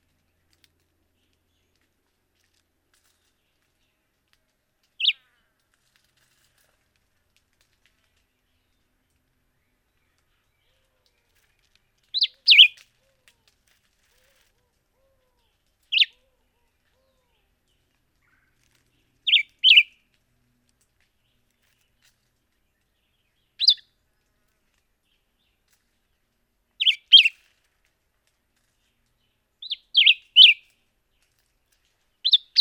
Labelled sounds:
Black-whiskered Vireo (Vireo altiloquus)
- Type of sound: song